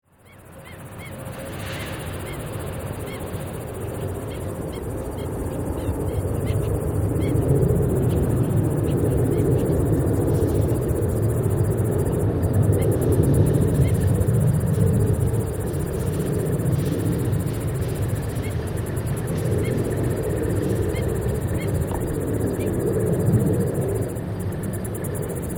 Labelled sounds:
Black-necked Stilt (Himantopus mexicanus)
- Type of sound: call, flight call
- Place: Austin, Travis County, Texas, United States
- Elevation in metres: 130
- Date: 2020-07-17 06:53